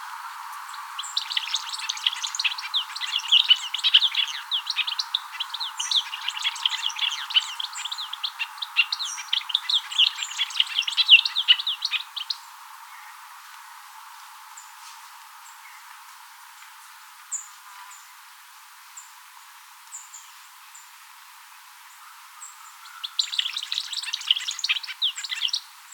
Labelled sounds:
Elegant Euphonia (Chlorophonia elegantissima)
- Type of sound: call
- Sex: male
- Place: Agua Zarca, San Luis Potosi, Mexico
- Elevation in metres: 2000
- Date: 2005-12-31 12:00
- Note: Singing at treetop level